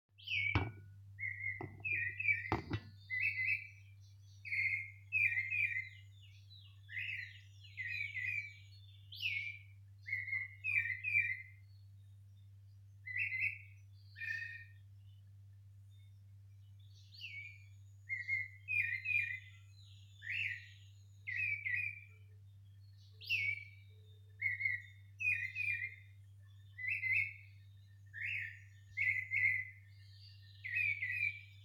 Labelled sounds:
White-chinned Thrush (Turdus aurantius)
- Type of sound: song
- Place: Kingston, St. Andrew Parish, Jamaica
- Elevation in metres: 180
- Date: 2020-05-06 05:00
- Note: Have been waking up to this bird for years now and still am unable to identify it. I call her "Singy Singy". She is usually the first bird to sing every morning around 5am. She sings for about 15 minutes until the rest of the birds start singing then she stops. Until recently I only used to hear her in the morning. But since the covid quarantine, I sometimes hear her for about 15 minutes right around sunset. Very curious to know what type of bird sings this beautiful song that brings me so much tranquility in the morning